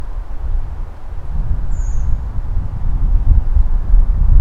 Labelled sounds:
Redwing (Turdus iliacus)
- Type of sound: nocturnal flight call
- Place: Great Britain (near London), Greater London, England, United Kingdom
- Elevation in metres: 70
- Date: 2021-02-19 01:00